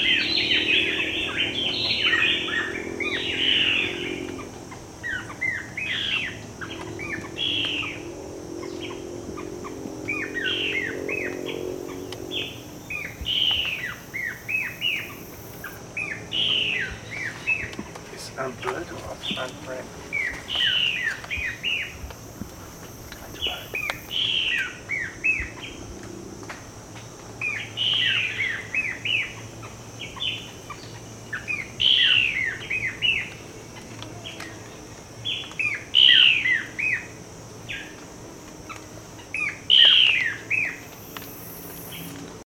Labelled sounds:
Riparian Antbird (Cercomacroides fuscicauda)
- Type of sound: song